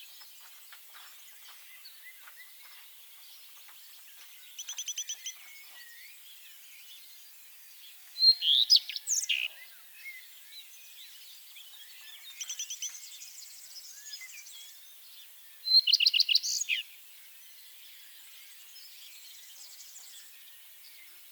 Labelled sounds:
Common Redstart (Phoenicurus phoenicurus)
- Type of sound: song